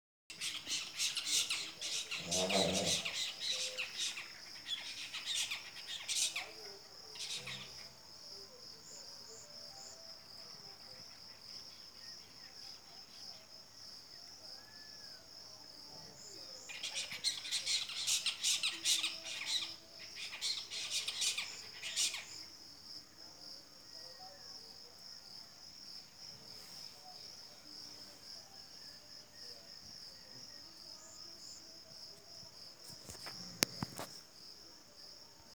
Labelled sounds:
Spotted Owlet (Athene brama)
- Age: adult
- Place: Theertharappapuram, Tirunelveli, Tamil Nadu, India
- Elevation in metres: 90
- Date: 2022-08-04 10:30
- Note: Babbler (Argya) species seen in an agricultural land